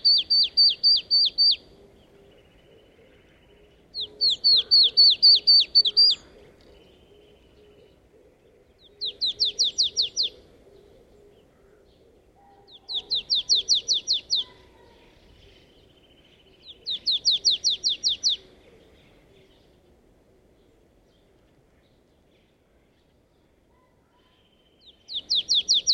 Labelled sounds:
Marsh Tit (Poecile palustris)